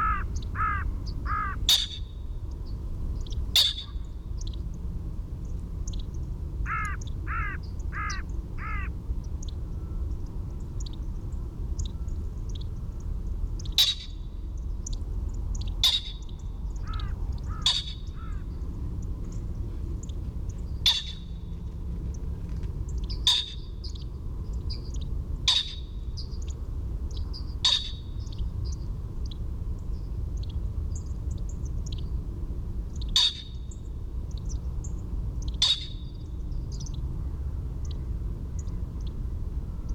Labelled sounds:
Common Pheasant (Phasianus colchicus)
- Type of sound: call